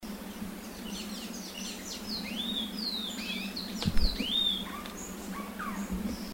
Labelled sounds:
Azure-shouldered Tanager (Thraupis cyanoptera)
- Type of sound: song
- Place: Juquitiba, São Paulo, Brazil
- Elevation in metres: 700
- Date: 2011-04-06 06:30